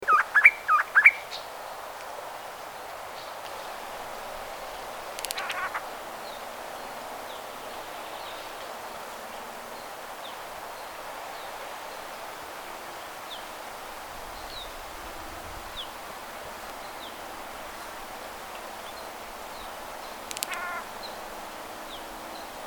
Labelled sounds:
Spotted Wren (Campylorhynchus gularis)
- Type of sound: call, subsong
- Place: lower NE slope Volcan de Fuego, Jalisco, Mexico
- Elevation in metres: 1800
- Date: 2015-04-06 16:11